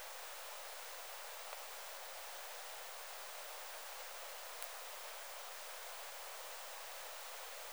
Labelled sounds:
Poecilimon jonicus
- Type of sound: calling song
- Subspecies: lobulatus
- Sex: male
- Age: adult
- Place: Preveza, Kanali bei Preveza, Greece
- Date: 1980-07-11
- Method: studio recording
- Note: Filename: pojo8018_125.wav; light: position-detection lamp; tape no.: R80-2